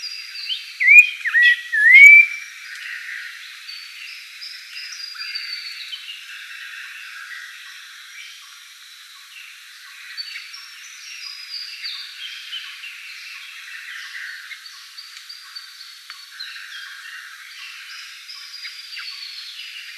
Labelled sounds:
Tanzanian Illadopsis (Illadopsis distans)